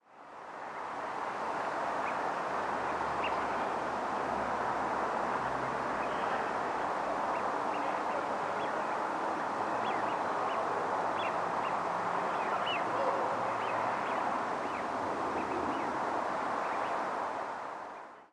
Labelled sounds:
Eurasian Wigeon (Mareca penelope)
- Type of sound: nocturnal flight call
- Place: Tartu, Tartu City, Tartu maakond, Estonia
- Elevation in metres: 70
- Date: 2022-04-26 21:30